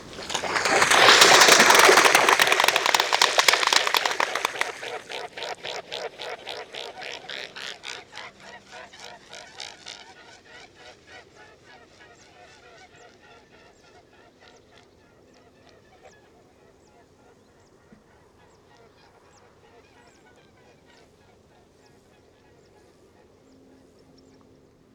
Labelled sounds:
Mute Swan (Cygnus olor)
- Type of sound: flight call
- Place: Marck, Pas-de-Calais, Hauts-de-France, France
- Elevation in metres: 0
- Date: 2021-09-05 07:00